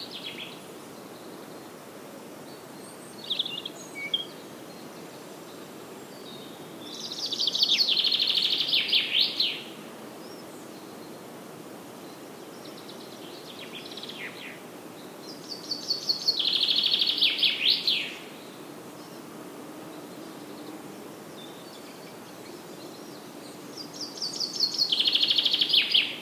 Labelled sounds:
Common Chaffinch (Fringilla coelebs)
- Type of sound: song